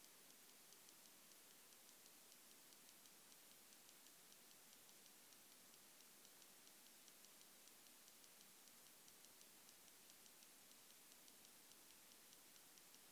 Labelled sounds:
Yellow Rail (Coturnicops noveboracensis)
- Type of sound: song
- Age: adult
- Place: Three Forks, Gallatin County, Montana, United States
- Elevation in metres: 1300
- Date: 2020-07-18 10:30
- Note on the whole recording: Out of range Yellow Rail singing from a Cattail ditch along the road. Heard while driving and stopped, thankfully audio kit was in the car